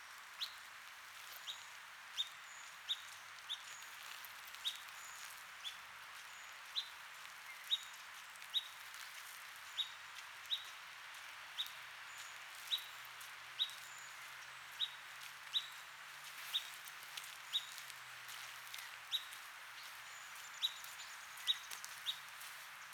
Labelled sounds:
Hammond's Flycatcher (Empidonax hammondii)
- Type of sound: call
- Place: Grandview Cemetery, Fort Collins, Larimer County, Colorado, United States
- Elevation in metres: 1500
- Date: 2017-09-29 09:00